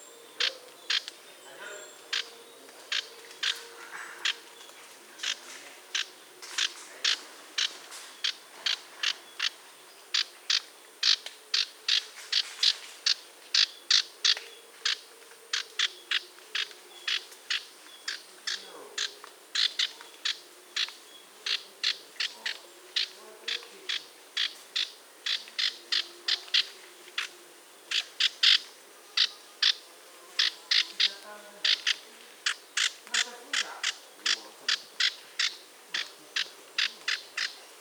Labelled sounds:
Sunda Bush Warbler (Horornis vulcanius)
- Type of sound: call